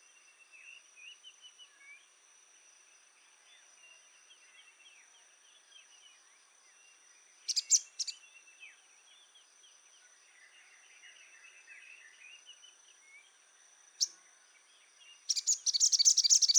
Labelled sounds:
Olive-backed Sunbird (Cinnyris jugularis)
- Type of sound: song